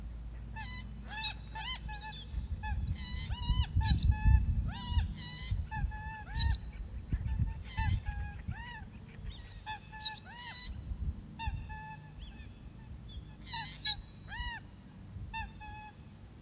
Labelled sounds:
Eurasian Coot (Fulica atra)
- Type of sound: begging call, call
- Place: Stretton, Rutland, England, United Kingdom
- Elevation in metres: 80
- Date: 2023-07-28 14:30